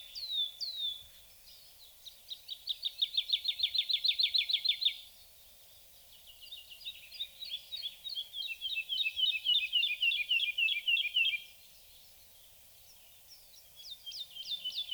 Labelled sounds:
Woodlark (Lullula arborea)
- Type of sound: song